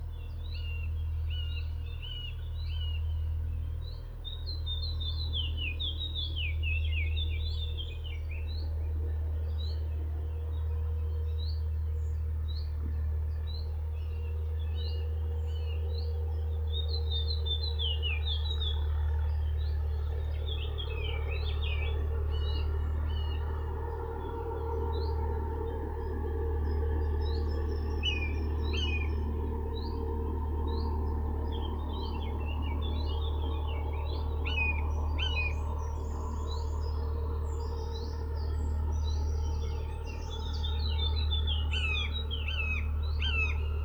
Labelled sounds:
Common Buzzard (Buteo buteo)
- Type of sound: begging call
- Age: juvenile
- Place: Pergine Valsugana (near Vigalzano), Provincia di Trento, Trentino-Alto Adige, Italy
- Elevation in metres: 500
- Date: 2018-07-10 06:20
- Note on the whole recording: Two juveniles calling out of the nest with an adult flying nearby